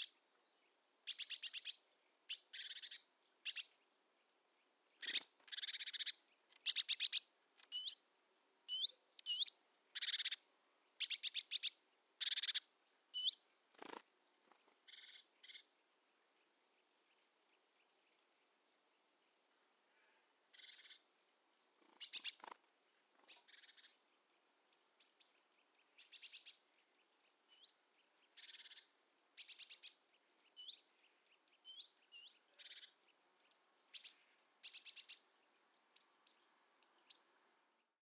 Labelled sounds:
Great Tit (Parus major)